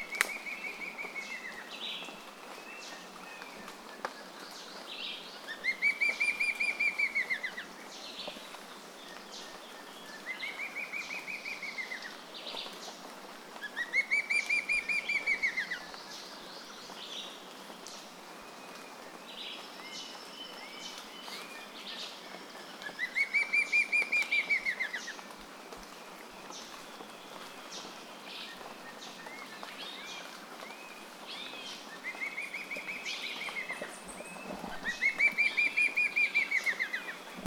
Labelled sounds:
Spot-breasted Antvireo (Dysithamnus stictothorax)
- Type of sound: song